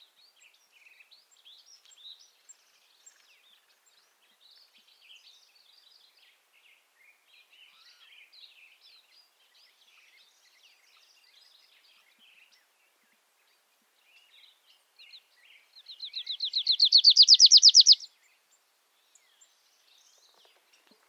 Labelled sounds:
Grace's Warbler (Setophaga graciae)